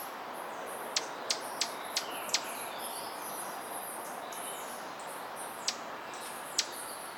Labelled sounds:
Swallow-tailed Hummingbird (Eupetomena macroura)
- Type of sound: song
- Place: Museu de Biologia Professor Mello Leitão, Santa Teresa, Espírito Santo, Brazil
- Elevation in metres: 650
- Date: 2015-10-09 07:10